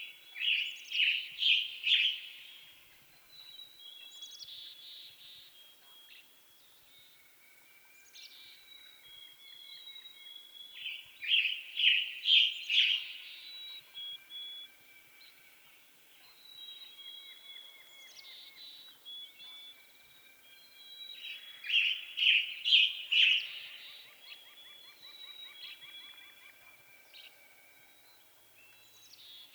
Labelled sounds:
Western Tanager (Piranga ludoviciana)
- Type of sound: song